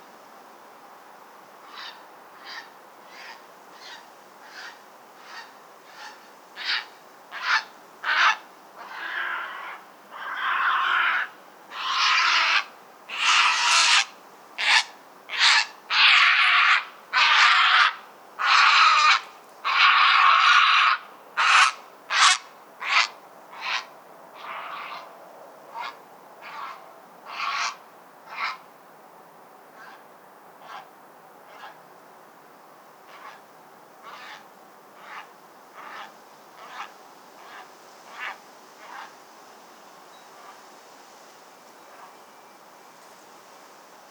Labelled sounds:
Grey Heron (Ardea cinerea)
- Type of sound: alarm call
- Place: Ida Gerhard, Netherlands
- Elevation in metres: 10
- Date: 2022-10-24 05:51
- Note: Extremely agitated bird or very stressed